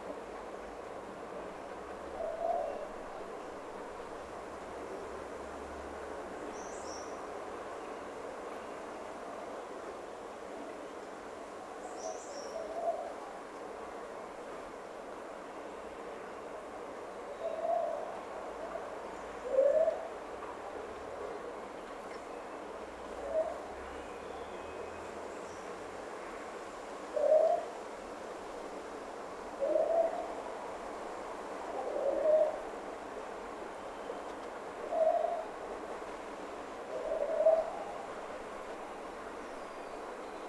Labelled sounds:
Spotted Dove (Spilopelia chinensis)